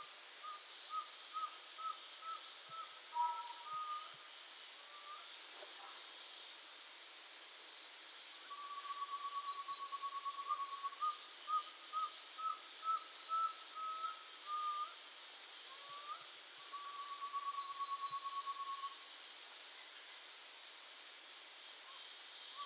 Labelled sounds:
Amazonian Pygmy Owl (Glaucidium hardyi)
- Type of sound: song